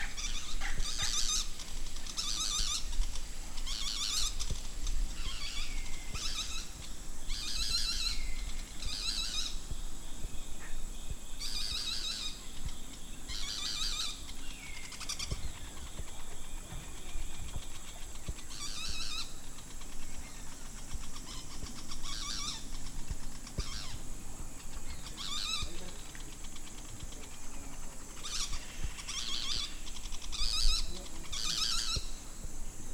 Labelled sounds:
Boat-billed Flycatcher (Megarynchus pitangua)
- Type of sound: call
- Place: Sani Lodge, Sucumbíos, Ecuador
- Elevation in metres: 240
- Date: 2022-07-23 12:00